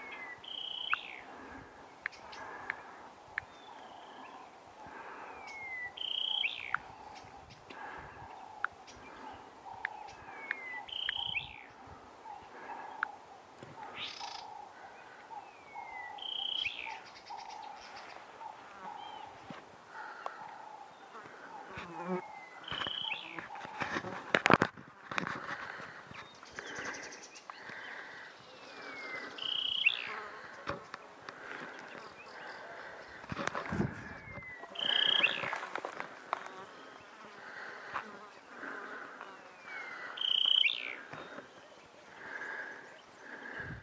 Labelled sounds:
African Rock Pipit (Anthus crenatus)
- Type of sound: song